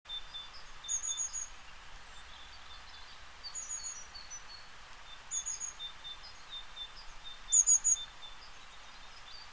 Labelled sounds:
Long-tailed Tit (Aegithalos caudatus)
- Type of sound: call
- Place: río aguasmulas, sierra de segura, jaén, andalucía, Spain
- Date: 2017-03-12